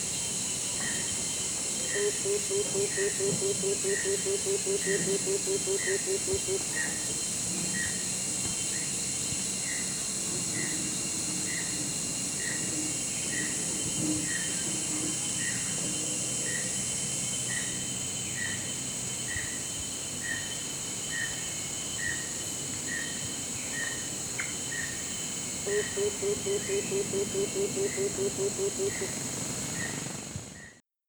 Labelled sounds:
White-mantled Barbet (Capito hypoleucus)
- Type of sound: song
- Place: Rio Claro, Doradal, Antioquia, Colombia
- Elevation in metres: 400
- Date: 2018-07-15 10:00